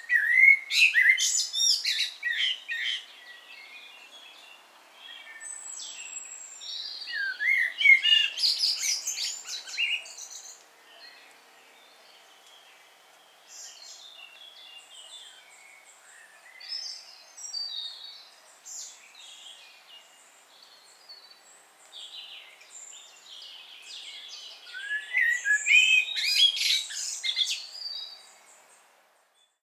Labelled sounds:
Common Blackbird (Turdus merula)
- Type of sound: song